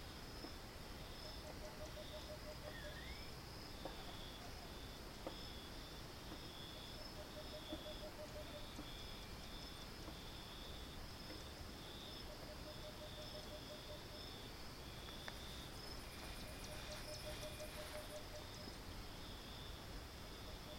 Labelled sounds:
Whiskered Screech Owl (Megascops trichopsis)
- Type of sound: song